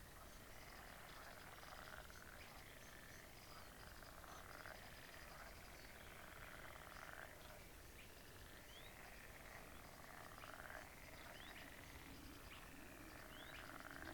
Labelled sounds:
Baillon's Crake (Zapornia pusilla)
- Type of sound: song